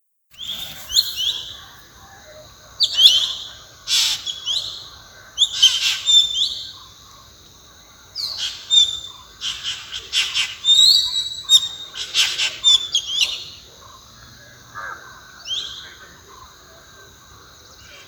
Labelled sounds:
Hair-crested Drongo (Dicrurus hottentottus)
- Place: Hessaraghatta Kere, Karnataka, India
- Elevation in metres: 850
- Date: 2021-01-23 06:29
- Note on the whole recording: Two birds clearly seen. Possible dueting between them